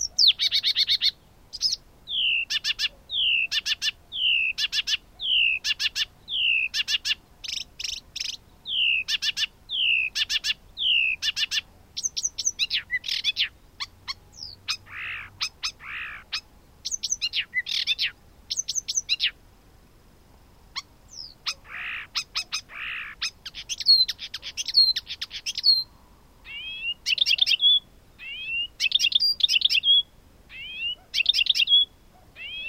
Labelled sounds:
Blyth's Reed Warbler (Acrocephalus dumetorum)
- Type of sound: song